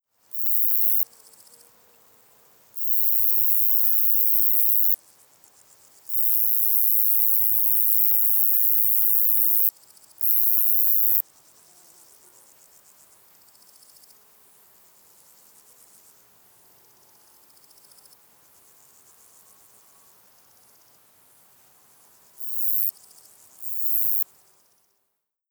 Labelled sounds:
Roesel’s Bush-cricket (Roeseliana roeselii)
- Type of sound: calling song
- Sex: male
- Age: adult
- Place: Cantoin, Aveyron, Languedoc-Roussillon Midi-Pyrénées, France
- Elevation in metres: 950
- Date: 2016-08-03 16:10
- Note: Temperature unknown. High-pass filtered. me66